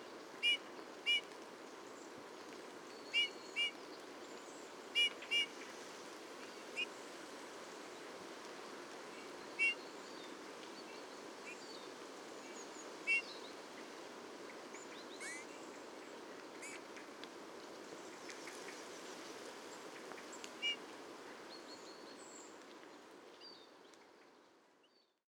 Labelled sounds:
Eurasian Bullfinch (Pyrrhula pyrrhula)
- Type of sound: call